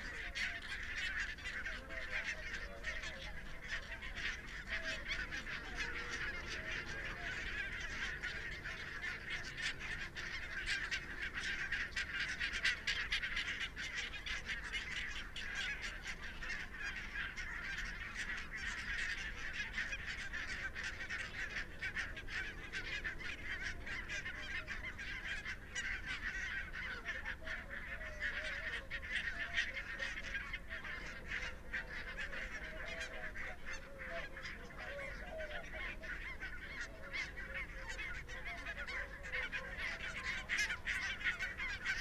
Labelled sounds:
Barnacle Goose (Branta leucopsis)